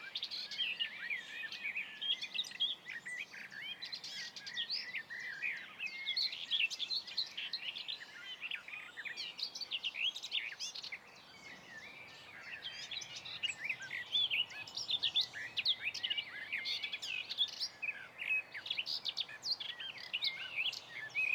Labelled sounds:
Garden Warbler (Sylvia borin)
- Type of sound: song